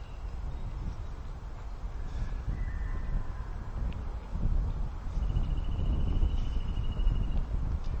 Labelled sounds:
Eurasian Nuthatch (Sitta europaea)
- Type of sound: call
- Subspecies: caesia
- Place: Warszawa, Warszawa, Mazowieckie, Poland
- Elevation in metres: 90
- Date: 2022-03-24 13:30
- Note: City park with old trees